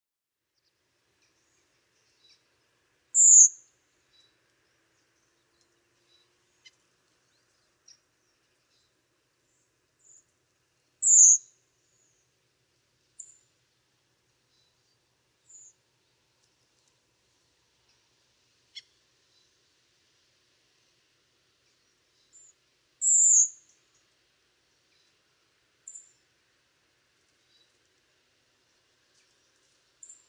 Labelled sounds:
Redwing (Turdus iliacus)